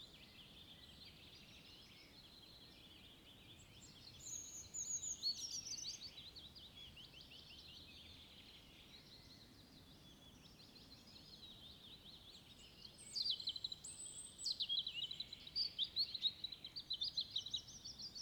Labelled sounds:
European Robin (Erithacus rubecula)
- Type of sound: song